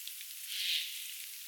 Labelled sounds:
Eurasian Jay (Garrulus glandarius)
- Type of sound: call
- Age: adult
- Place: Souilly, Meuse, Grand Est, France
- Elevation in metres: 320
- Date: 2021-03-17 08:30